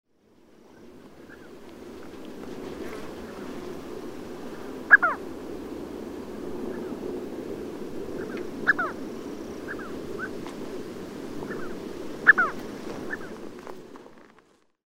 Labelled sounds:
Spotted Sandgrouse (Pterocles senegallus)
- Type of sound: call, flight call
- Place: Muntasar oasis, Oman
- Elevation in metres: 130
- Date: 2014-01-02 07:30
- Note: Calls of a bird flying in to drink at the pools of the oasis. The birds gathered on dry flat desert ground about 300 meters away from the oasis. Recording Equipment: Telinga Pro 7 Stereo Dat Mic, Sounddevices 702